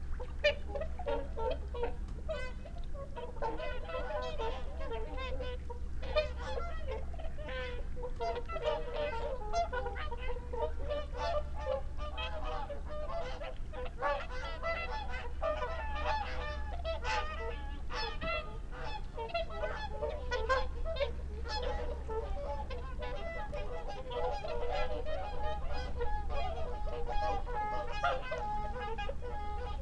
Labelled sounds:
Whooper Swan (Cygnus cygnus)